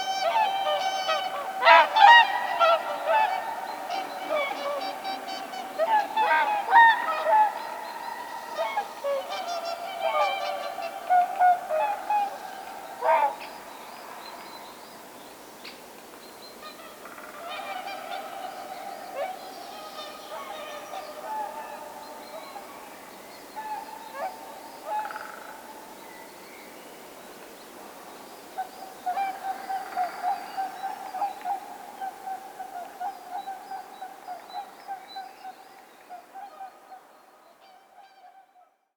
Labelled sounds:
Whooper Swan (Cygnus cygnus)